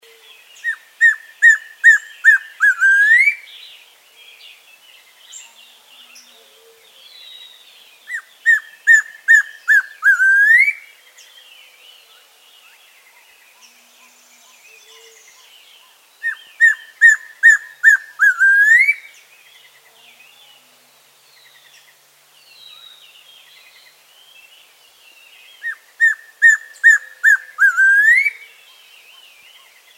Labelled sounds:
Watkins's Antpitta (Grallaria watkinsi)
- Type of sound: song
- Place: Jorupe reserve, east of Macará, Loja, Ecuador
- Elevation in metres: 600
- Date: 2001-01-26 08:15